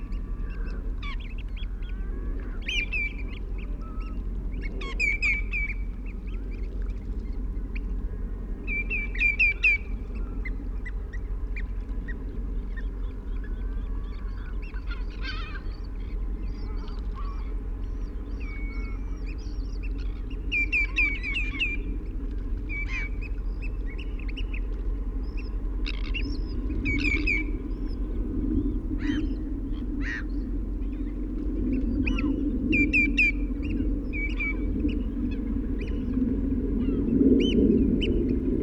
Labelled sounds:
Common Greenshank (Tringa nebularia)
- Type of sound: call